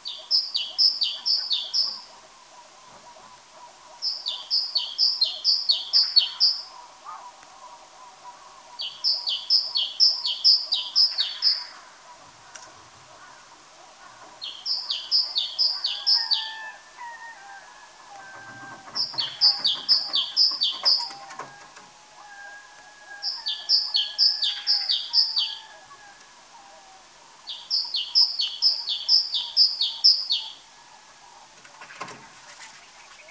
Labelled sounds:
Great Tit (Parus major)
- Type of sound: song